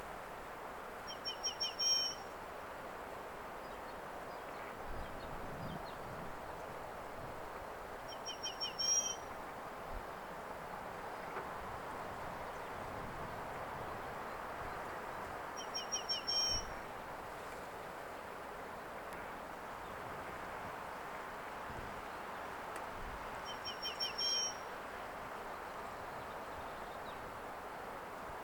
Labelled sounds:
Cretzschmar's Bunting (Emberiza caesia)
- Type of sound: song
- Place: Machairas Forest near Vavatsinia, Nicosia, Cyprus
- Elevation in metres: 750
- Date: 2013-04-05 08:35